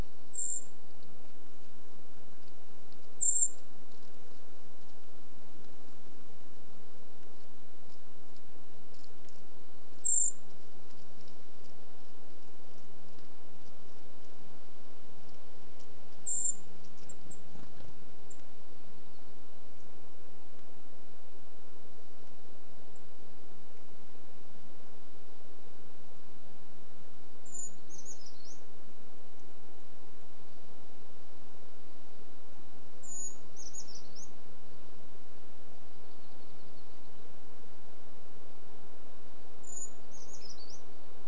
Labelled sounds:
Brown Creeper (Certhia americana)
- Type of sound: call, song
- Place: Mount Lorne, Yukon, Canada
- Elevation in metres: 1000
- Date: 2021-07-06 06:45